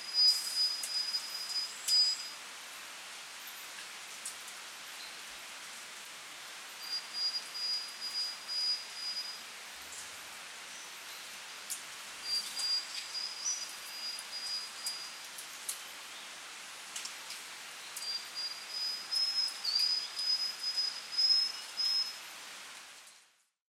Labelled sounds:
Black-throated Robin (Plesiodryas albonotata)
- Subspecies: griseiventris